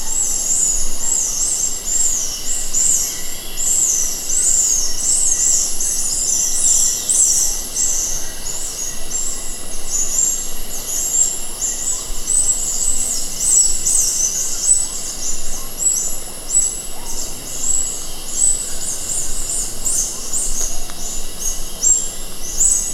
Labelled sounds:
Sooty Barbet (Caloramphus hayii)
- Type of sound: song